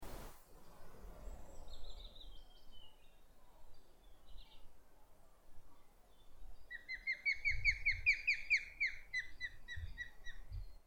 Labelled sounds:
Western Osprey (Pandion haliaetus)
- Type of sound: alarm call
- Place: Halmstad, Halland County, Sweden
- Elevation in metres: 50
- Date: 2013-05-04 08:30